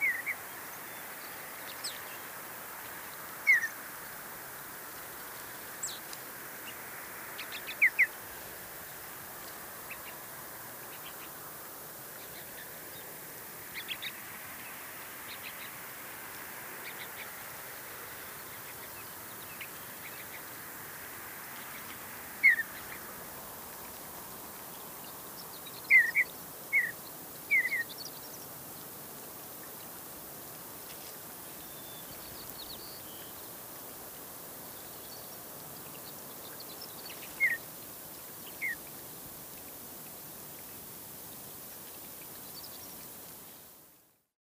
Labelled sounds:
Mountain Bluebird (Sialia currucoides)
- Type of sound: call